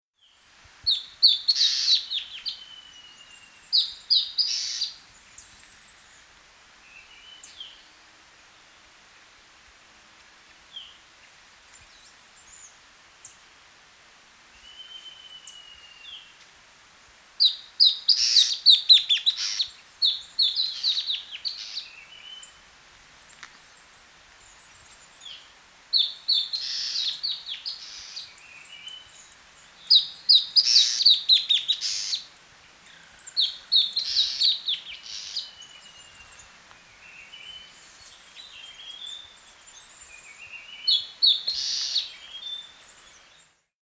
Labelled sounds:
Streak-headed Antbird (Drymophila striaticeps)
- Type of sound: song
- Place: R.N. Rio Blanco, Caldas, Colombia
- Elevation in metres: 2600
- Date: 2009-12-30 07:30